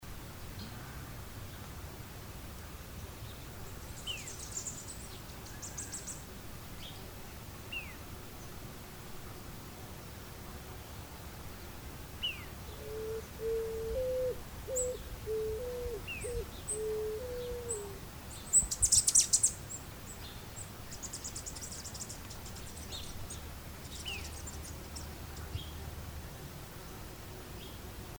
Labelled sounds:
Tamarugo Conebill (Conirostrum tamarugense)
- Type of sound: call, flight call
- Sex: male
- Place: Pozo Almonte (near La Huayca), Tamarugal, Región de Tarapacá, Chile
- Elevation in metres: 1000
- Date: 2017-02-09 08:30